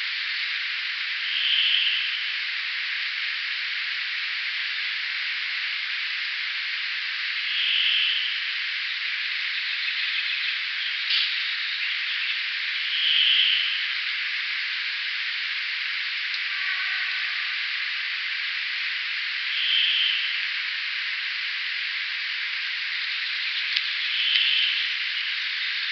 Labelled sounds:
Brambling (Fringilla montifringilla)
- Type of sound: call